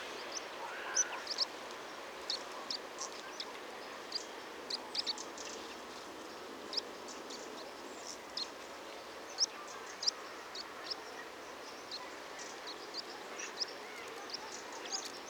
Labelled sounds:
Meadow Pipit (Anthus pratensis)
- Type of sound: call, flight call
- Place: Gif-sur-Yvette, Essonne, Île-de-France, France
- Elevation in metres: 70
- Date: 2020-11-28 17:00